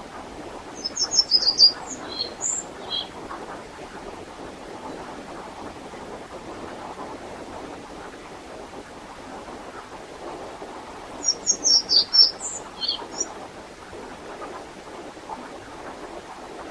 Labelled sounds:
Semicollared Flycatcher (Ficedula semitorquata)